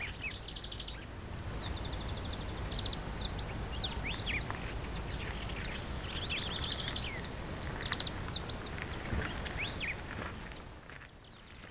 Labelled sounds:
Ringed Warbling Finch (Microspingus torquatus)
- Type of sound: song
- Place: Mina Clavero, Córdoba, Argentina
- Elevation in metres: 900
- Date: 2021-10-09 09:00
- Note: Camino a la Gloria 1,5 km al O del Arroyo de los Sauces